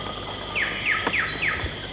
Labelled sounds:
Solitary Cacique (Cacicus solitarius)
- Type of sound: song
- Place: Cocha Cashu Biological Station, Manu National Park, Peru
- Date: 2001-09-24
- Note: single song. Habitat: Evergreen lowland forest, Flood plain forest. Ref: CC11A40